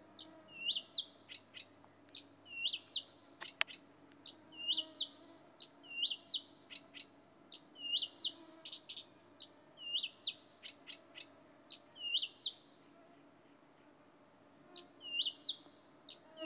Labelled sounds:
Blyth's Reed Warbler (Acrocephalus dumetorum)
- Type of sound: song